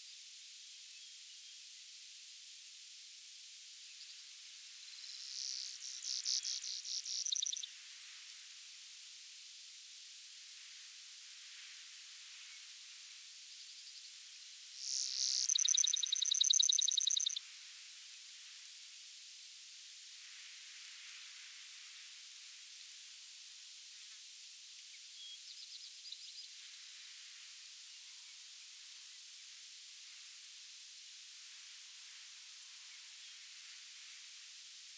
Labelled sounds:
Brewer's Sparrow (Spizella breweri)
- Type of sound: song